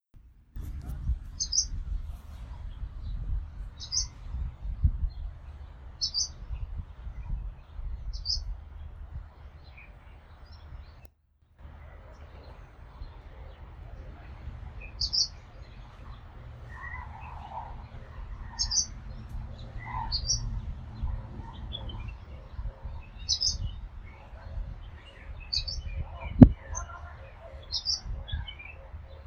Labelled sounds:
Hume's Leaf Warbler (Phylloscopus humei)
- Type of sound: call
- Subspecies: humei
- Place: Abu Dhabi, Abu Dhabi, United Arab Emirates
- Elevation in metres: 10
- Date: 2020-12-31 13:00